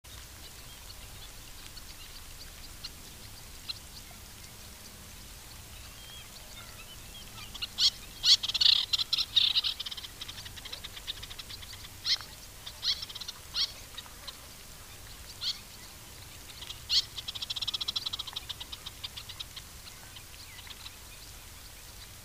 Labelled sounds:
Little Tern (Sternula albifrons)
- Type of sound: flight call
- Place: salinas de bonanza, sanlúcar de barrameda, cádiz, andalucía, Spain
- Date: 2016-06-18